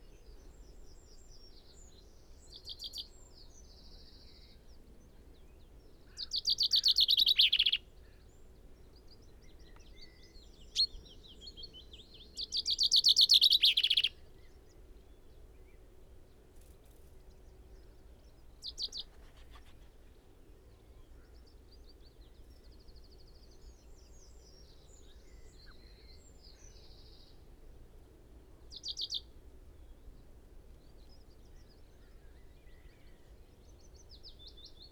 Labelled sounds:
Common Chaffinch (Fringilla coelebs)
- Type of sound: song
- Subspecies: coelebs
- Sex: male
- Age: adult
- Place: Ryedale District (near West Lutton), North Yorkshire, England, United Kingdom
- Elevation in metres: 100
- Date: 2022-04-20 07:23